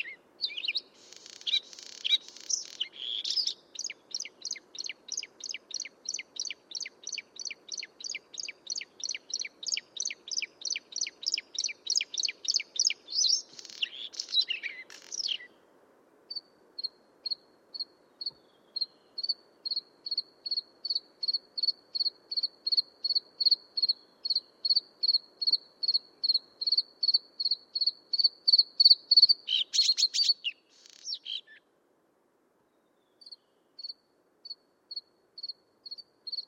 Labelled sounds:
Bluethroat (Luscinia svecica)
- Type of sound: song